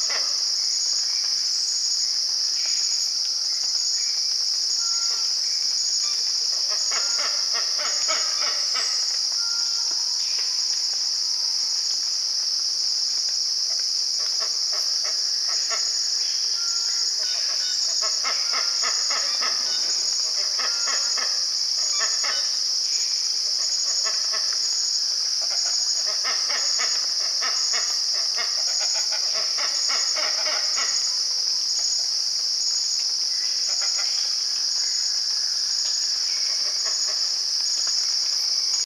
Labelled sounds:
Blyth's Hornbill (Rhyticeros plicatus)
- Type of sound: call